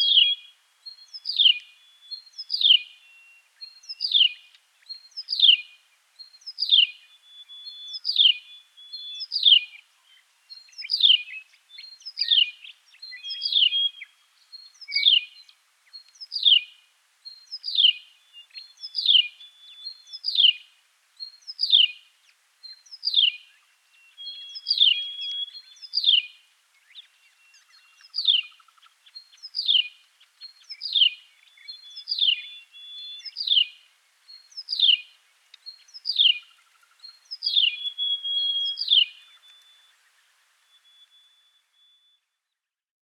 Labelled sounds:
Chirruping Wedgebill (Psophodes cristatus)
- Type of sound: song